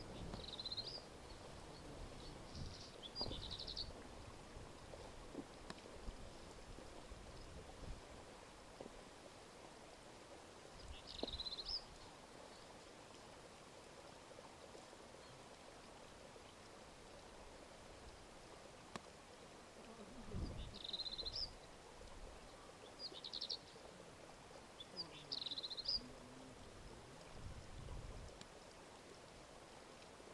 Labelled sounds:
Black Redstart (Phoenicurus ochruros)
- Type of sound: song
- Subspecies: phoenicuroides
- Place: Bayandalai, Ömnögovi, Mongolia
- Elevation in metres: 2300
- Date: 2019-06-21 10:00